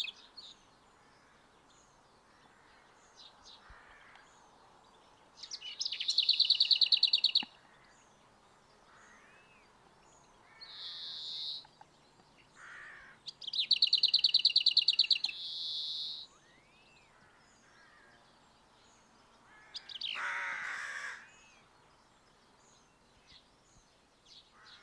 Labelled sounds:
Lesser Whitethroat (Curruca curruca)
- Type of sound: song